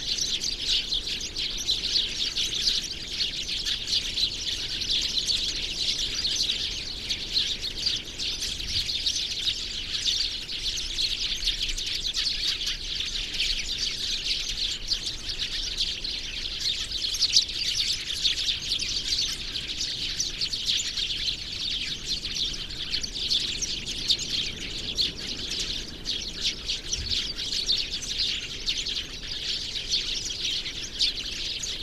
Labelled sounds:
Eurasian Tree Sparrow (Passer montanus)
- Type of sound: call